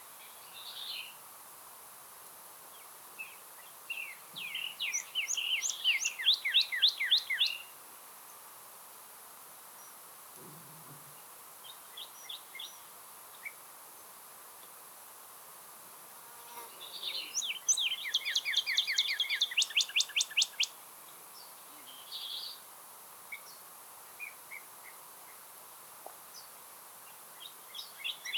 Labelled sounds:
Northern Cardinal (Cardinalis cardinalis)
- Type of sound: song